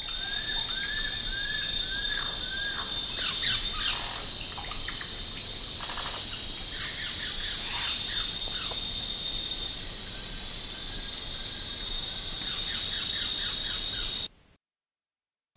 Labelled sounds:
Yellow-rumped Cacique (Cacicus cela)
- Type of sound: song